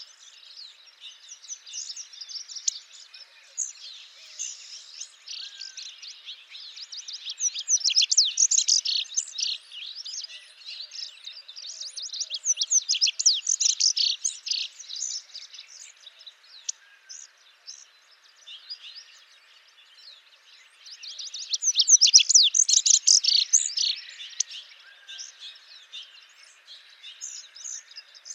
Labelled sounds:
Lazuli Bunting (Passerina amoena)